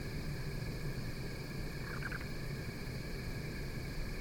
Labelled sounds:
Black-billed Cuckoo (Coccyzus erythropthalmus)
- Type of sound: nocturnal flight call
- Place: Cavan-Monaghan (near Millbrook), Peterborough County, Ontario, Canada
- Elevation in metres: 240
- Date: 2021-09-01 00:30
- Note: Nocturnal flight call station. Assuming this bird was migrating overhead and not calling from the ground